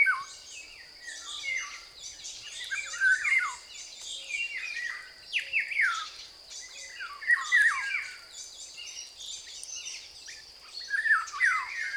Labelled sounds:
Eurasian Golden Oriole (Oriolus oriolus)